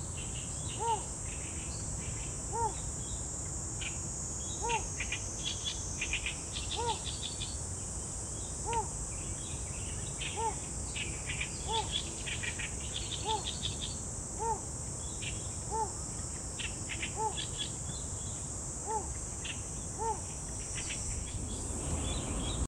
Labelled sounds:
Yellow Bittern (Ixobrychus sinensis)
- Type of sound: song